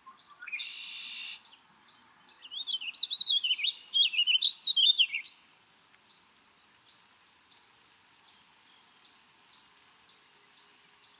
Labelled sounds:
Warbling Vireo (Vireo gilvus)
- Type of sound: song